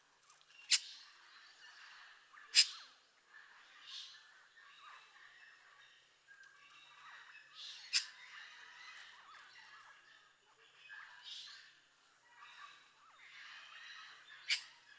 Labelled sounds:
Band-backed Wren (Campylorhynchus zonatus)
- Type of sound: call
- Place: Parque Yaguarundi, Mexico
- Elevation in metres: 40
- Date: 2023-02-26 16:07